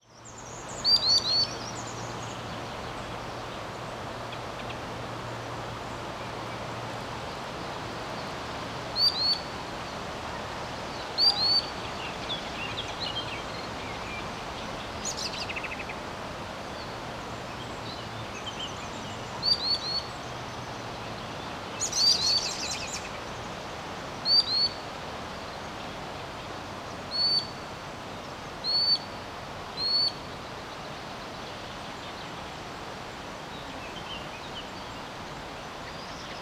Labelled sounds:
Common Sandpiper (Actitis hypoleucos)
- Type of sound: alarm call, call
- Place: Valencia de Don Juan, León, Castile and León, Spain
- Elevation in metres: 750
- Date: 2023-06-17 16:34